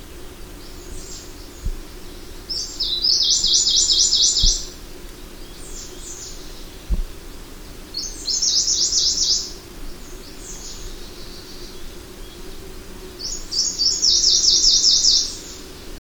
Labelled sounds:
Claudia's Leaf Warbler (Phylloscopus claudiae)
- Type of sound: song